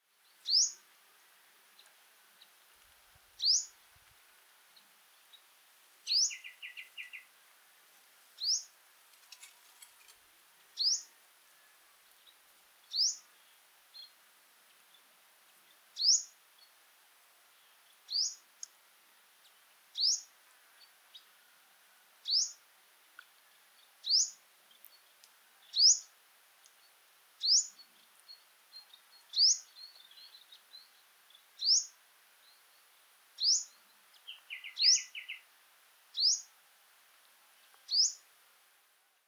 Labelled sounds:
Olive-backed Sunbird (Cinnyris jugularis)
- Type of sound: call
- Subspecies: flammaxillaris
- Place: Houay Nhang, Dongmakkhai, Vientiane Prefecture, Laos
- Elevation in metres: 190
- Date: 2022-02-13 07:45